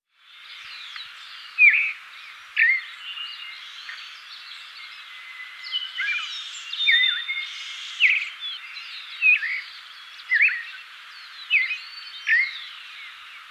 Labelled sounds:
Maranon Thrush (Turdus maranonicus)
- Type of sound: song
- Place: El Limon 2, Cajamarca, Peru
- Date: 2008-01-08 10:40
- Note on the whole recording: ID certainty 100%. (Archiv. tape 527 side A track 164 seq. A)